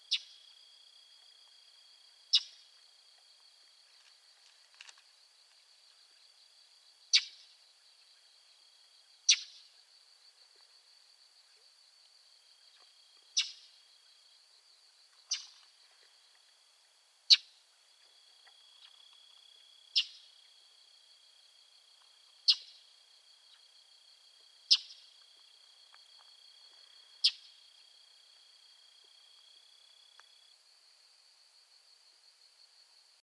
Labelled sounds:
Northern Mockingbird (Mimus polyglottos)
- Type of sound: vesper calling